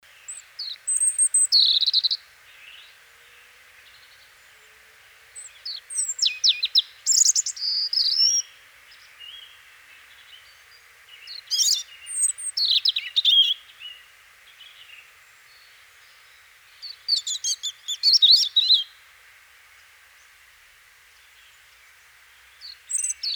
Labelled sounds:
European Robin (Erithacus rubecula)
- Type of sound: song
- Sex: male
- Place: Jabłonna (near Gmina Jabłonna), Legionowo County, Masovian Voivodeship, Poland
- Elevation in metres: 80
- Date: 2013-04-16 19:20